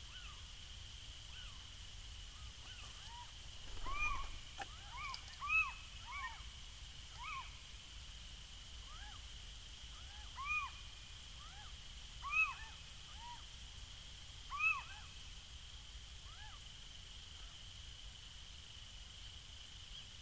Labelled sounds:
Little Owl (Athene noctua)